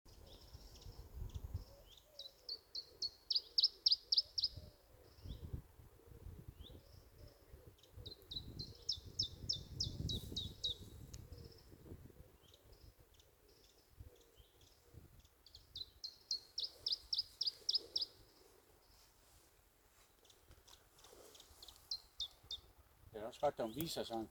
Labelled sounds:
Iberian Chiffchaff (Phylloscopus ibericus)
- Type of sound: song
- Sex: male
- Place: Bindslev, Hjørring Municipality, North Denmark Region, Denmark
- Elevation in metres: 5
- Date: 2018-05-12 17:00